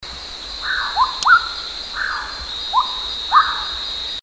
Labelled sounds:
Pauraque (Nyctidromus albicollis)
- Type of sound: call
- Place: Tikal National Park, old airstrip, Peten, Guatemala
- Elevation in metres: 240
- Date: 2013-03-11 05:30
- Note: Several birds seen along the track here